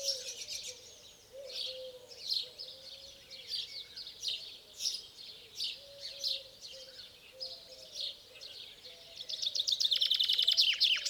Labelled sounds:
Common Chaffinch (Fringilla coelebs)
- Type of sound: song